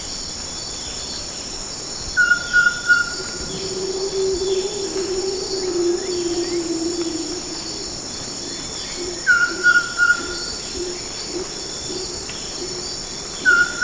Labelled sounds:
Central American Pygmy Owl (Glaucidium griseiceps)
- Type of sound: song